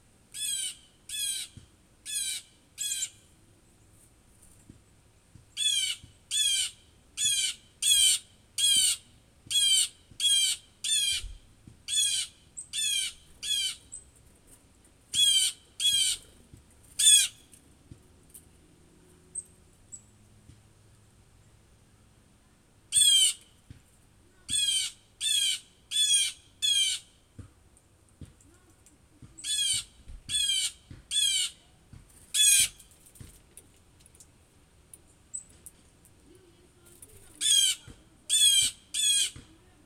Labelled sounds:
Blue Jay (Cyanocitta cristata)